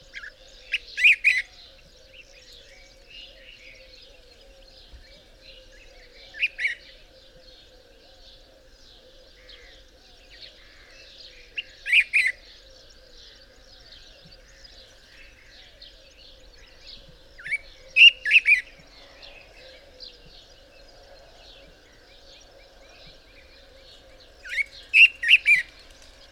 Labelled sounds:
White-spectacled Bulbul (Pycnonotus xanthopygos)
- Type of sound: song
- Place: International Birding and Research Centre Eilat (IBRCE), Israel
- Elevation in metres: 10
- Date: 2019-03-29 05:30